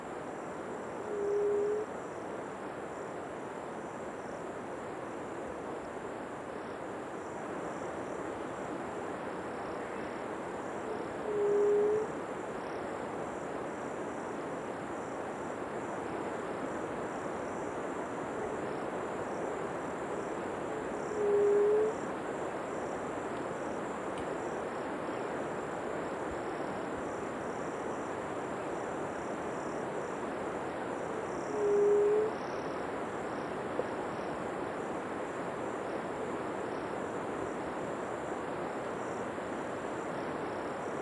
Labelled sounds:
White-tipped Dove (Leptotila verreauxi)
- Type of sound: song
- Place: Córrego do Pinto, Três Lagoas, Mato Grosso do Sul, Brazil
- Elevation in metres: 330
- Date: 1994-04-03 16:31
- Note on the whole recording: DCB 044-25k